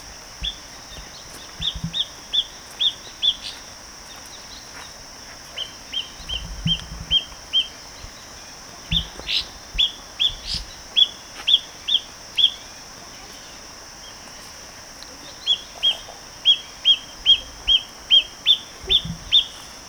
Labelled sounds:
Himalayan Cutia (Cutia nipalensis)
- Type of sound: call, song
- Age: adult
- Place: Kalimpong (near Kolbong Forest), Jalpaiguri Division, West Bengal, India
- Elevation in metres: 2100
- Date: 2023-11-12 15:30